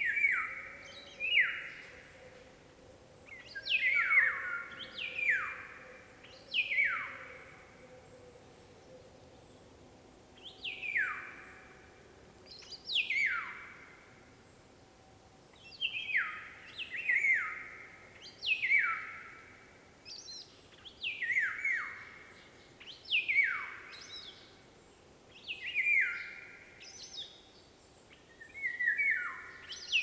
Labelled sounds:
Eurasian Golden Oriole (Oriolus oriolus)